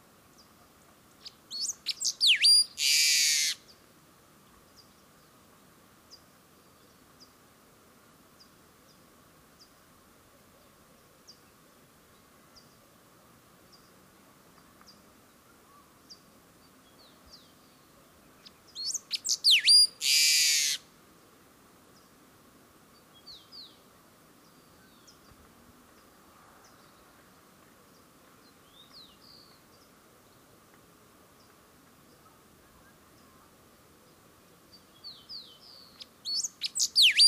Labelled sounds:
Long-tailed Meadowlark (Leistes loyca)
- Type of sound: song